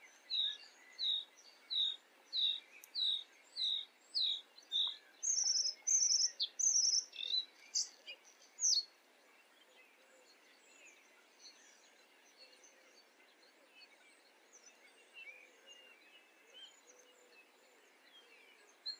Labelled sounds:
Bluethroat (Luscinia svecica)
- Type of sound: song